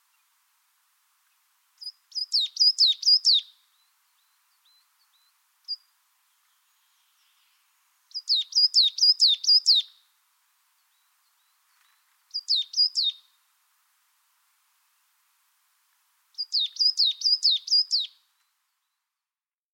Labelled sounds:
Coal Tit (Periparus ater)
- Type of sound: song